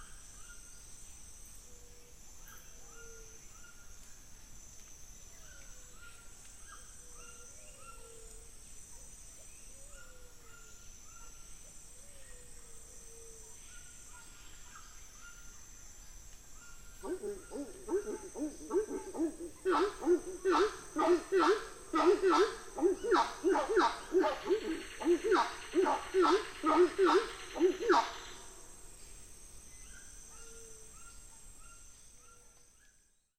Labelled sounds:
Horned Screamer (Anhima cornuta)
- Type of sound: song